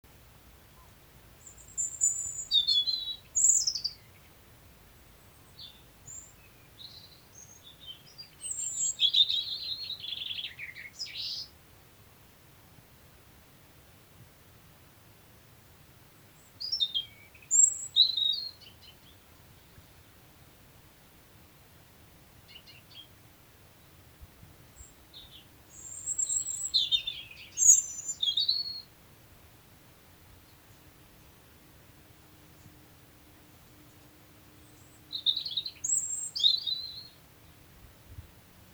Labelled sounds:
European Robin (Erithacus rubecula)
- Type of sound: song
- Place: Açores, Portugal
- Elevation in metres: 420
- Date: 2019-03-15 12:30